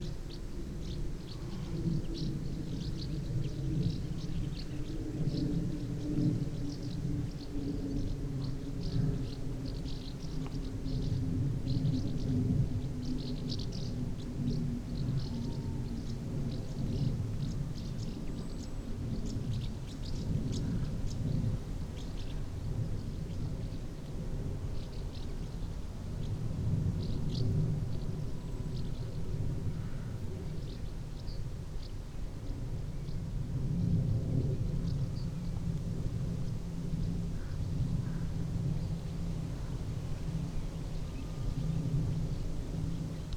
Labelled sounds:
Common House Martin (Delichon urbicum)
- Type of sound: call, flight call
- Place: Great Britain (near Helperthorpe), North Yorkshire, England, United Kingdom
- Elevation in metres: 80
- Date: 2018-07-20 06:36
- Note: House martin call ... not filtered ... SASS ... background noise ... small group flying through